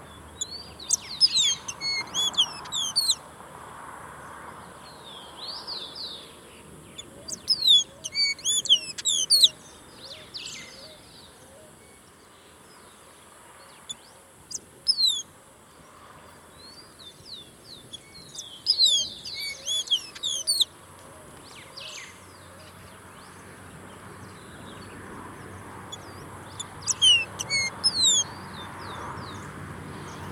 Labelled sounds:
Greyish Baywing (Agelaioides badius)